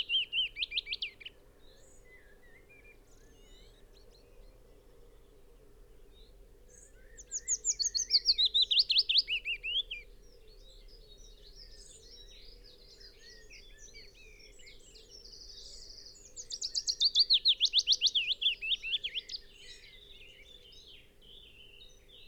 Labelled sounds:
Willow Warbler (Phylloscopus trochilus)
- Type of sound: song